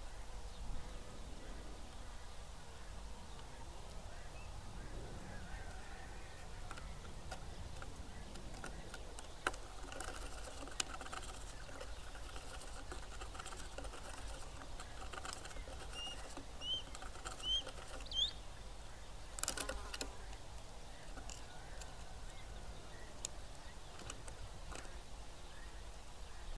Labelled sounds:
Black-winged Kite (Elanus caeruleus)